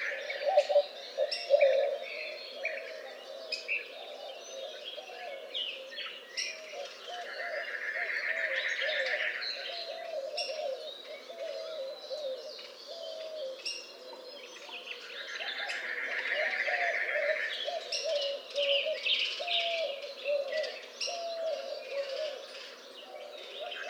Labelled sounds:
Cactus Wren (Campylorhynchus brunneicapillus)
- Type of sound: song